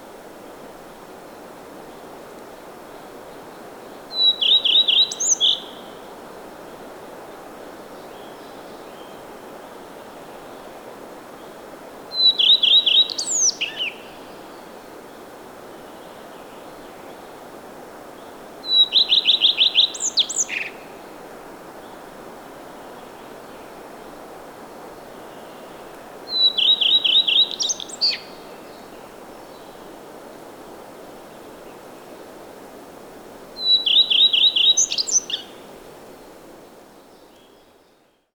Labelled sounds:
Common Redstart (Phoenicurus phoenicurus)
- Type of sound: song